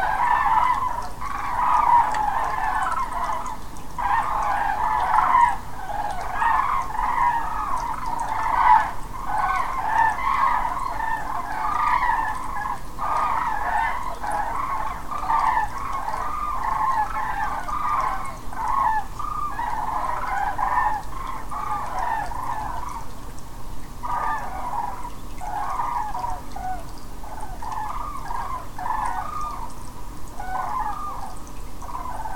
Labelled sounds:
Common Crane (Grus grus)